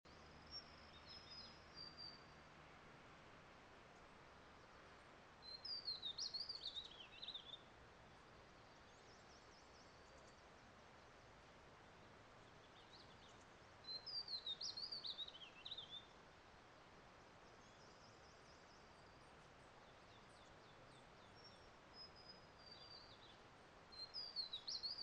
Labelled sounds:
Chinese Cupwing (Pnoepyga mutica)
- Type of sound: song
- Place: Aba Zangzuqiangzuzizhizhou, Sichuan Sheng, China
- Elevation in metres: 3000
- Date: 2016-05-23 10:00